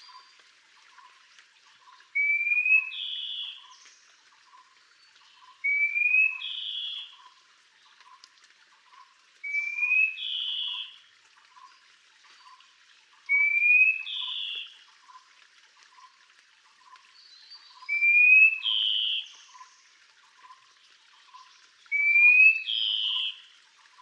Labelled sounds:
Marbled Wren-Babbler (Turdinus marmoratus)
- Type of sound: song